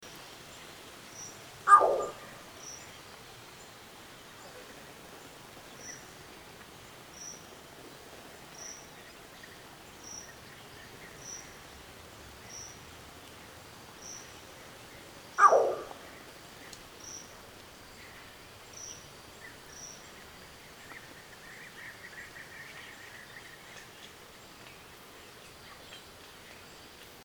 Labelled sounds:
Striated Heron (Butorides striata)
- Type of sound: song
- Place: Ntanda Cottage, Chingola, Copperbelt Province, Zambia
- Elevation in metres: 1300
- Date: 2023-04-02
- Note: flew in closer after PB